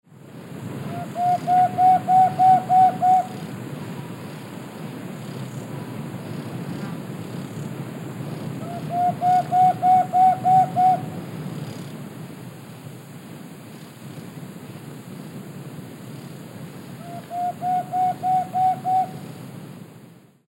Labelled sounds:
Thrush-like Antpitta (Myrmothera campanisona)
- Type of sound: song
- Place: ZF3 road, 80km north of Manaus, Brazil
- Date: 2006-06-11 15:20